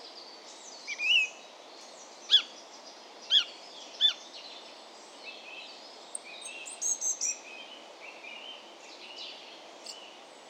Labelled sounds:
Song Thrush (Turdus philomelos)
- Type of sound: song